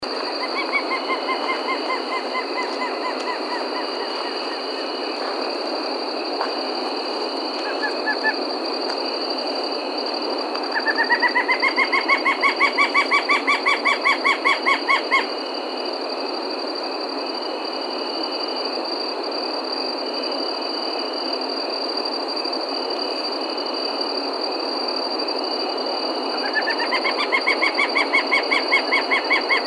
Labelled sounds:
Koepcke's Screech Owl (Megascops koepckeae)
- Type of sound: song
- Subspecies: hockingi
- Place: Pariahuanca, below town near bridge, Junin dept., Peru
- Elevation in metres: 1900
- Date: 2008-06-12 18:15
- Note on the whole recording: Agitated response to playback from 2-3 individuals from same territory as last recording. Dark enough not to be able to see more than silhouettes. One bird flying about agitatedly, but rather quiet. Semi-arid woodland in agricultural valley